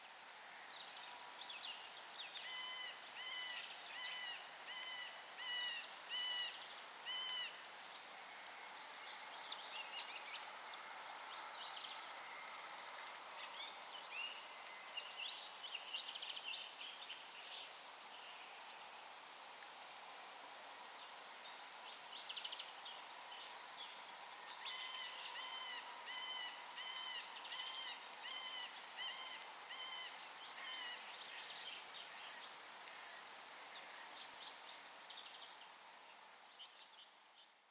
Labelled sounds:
Middle Spotted Woodpecker (Dendrocoptes medius)
- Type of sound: song
- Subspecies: medius
- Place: Bois de Treulaz, Aire-la-Ville, Genève, Switzerland
- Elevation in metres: 420
- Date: 2014-02-12 09:30
- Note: Singing from top of an oak, fairly distant